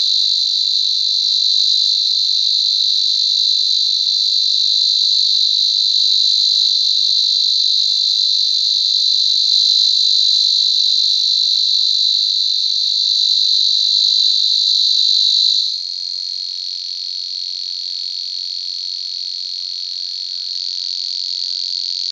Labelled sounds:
Savi's Warbler (Locustella luscinioides)